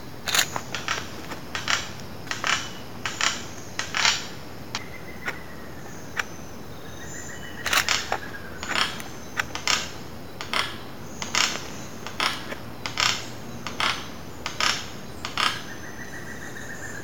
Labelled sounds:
Yellow-eared Toucanet (Selenidera spectabilis)
- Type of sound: call
- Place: San Ramón, Provincia de Alajuela, Costa Rica
- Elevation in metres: 1100
- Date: 2017-09-17 11:30